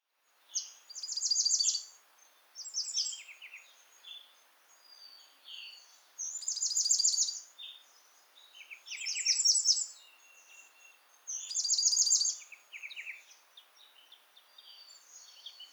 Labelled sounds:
Yellow-bellied Fantail (Chelidorhynx hypoxanthus)
- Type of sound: call, song
- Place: Phou Sam Soum, Xiangkhouang, Laos
- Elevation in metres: 2400
- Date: 2022-04-09 09:30
- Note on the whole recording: - several unidentified backgroud singers